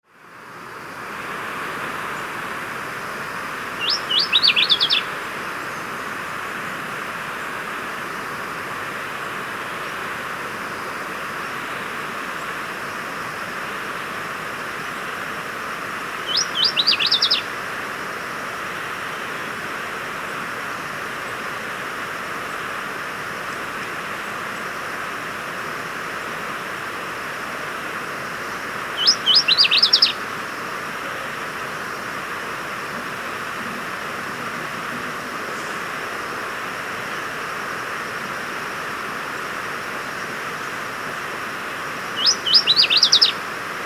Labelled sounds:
Black-lored Yellowthroat (Geothlypis auricularis)
- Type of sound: song
- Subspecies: auricularis
- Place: Azuay: upper Yunguilla Valley, Ecuador
- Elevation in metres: 1650
- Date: 2002-03-06